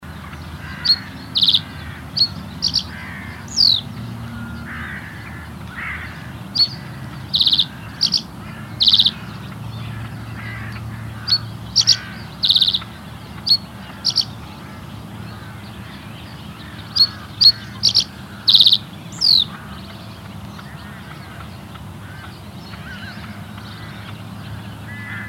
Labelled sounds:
Common Reed Bunting (Emberiza schoeniclus)
- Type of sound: song
- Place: Gundsømagle Sø, Denmark
- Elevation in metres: 5
- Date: 2005-05-05 12:15
- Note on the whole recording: Tape ref. A 223-244